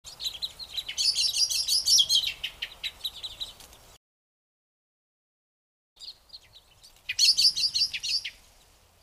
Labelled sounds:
Common Blackbird (Turdus merula)
- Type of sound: flight call
- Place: refugio de la serpiente, estepa, Sevilla, Andalucía, Spain
- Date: 2015-12-21